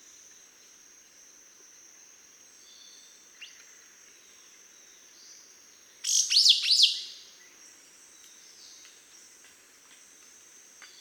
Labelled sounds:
Yellow-green Grosbeak (Caryothraustes canadensis)